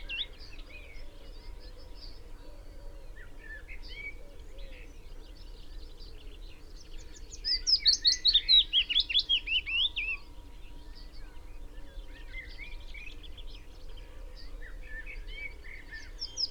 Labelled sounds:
Willow Warbler (Phylloscopus trochilus)
- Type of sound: song